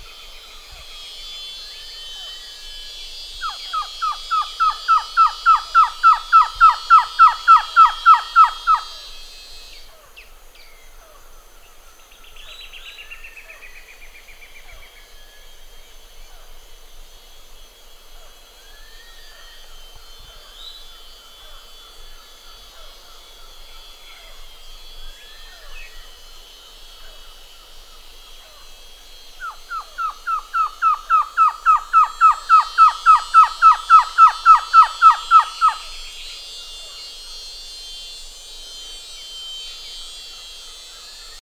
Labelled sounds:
Green-backed Trogon (Trogon viridis)
- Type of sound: canto